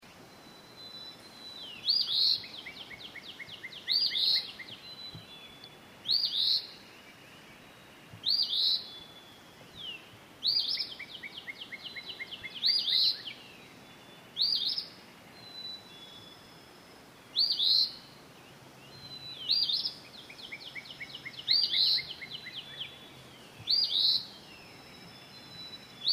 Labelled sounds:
Eastern Phoebe (Sayornis phoebe)
- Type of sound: song
- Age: adult
- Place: Kiantone (near Jamestown), Chautauqua County, New York, United States
- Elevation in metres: 480
- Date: 2021-05-27 05:00
- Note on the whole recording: No filtering, normalizing nor noise reduction used. Background Species: Black-capped Chickadee, Northern Cardinal